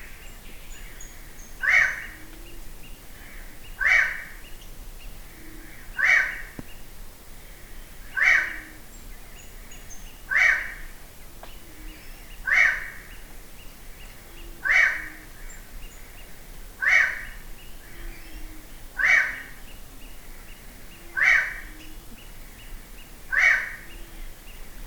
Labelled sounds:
Hooded Tinamou (Nothocercus nigrocapillus)
- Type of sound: song